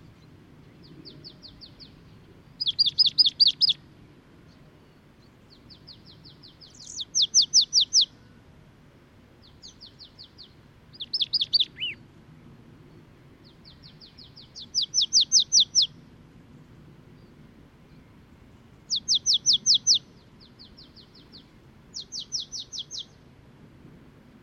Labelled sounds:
Marsh Tit (Poecile palustris)
- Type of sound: song